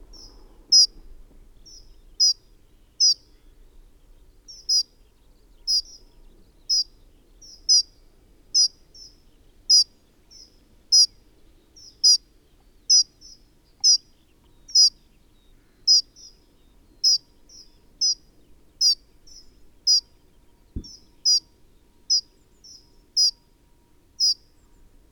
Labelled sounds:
Dunnock (Prunella modularis)
- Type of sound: call
- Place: Ryedale District (near Helperthorpe), North Yorkshire, England, United Kingdom
- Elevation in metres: 80
- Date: 2014-07-04 05:38